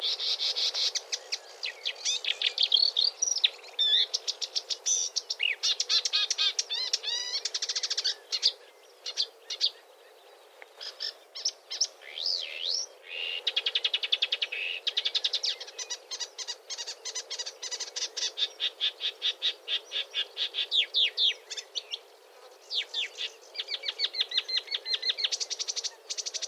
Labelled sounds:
Marsh Warbler (Acrocephalus palustris)
- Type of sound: song
- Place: Westbroek, De Bilt, Utrecht, Netherlands
- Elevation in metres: 0
- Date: 2018-05-25 14:34